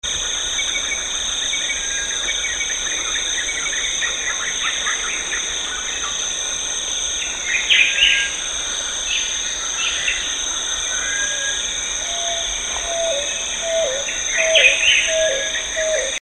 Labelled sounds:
Brown Illadopsis (Illadopsis fulvescens)
- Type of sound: song
- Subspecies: iboensis
- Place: Korup National Park, Cameroon
- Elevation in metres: 100
- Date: 2012-03-30